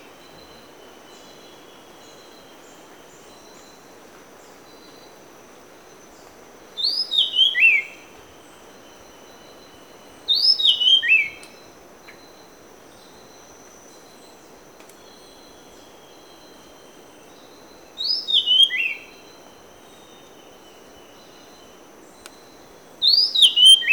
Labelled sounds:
White-breasted Wood Wren (Henicorhina leucosticta)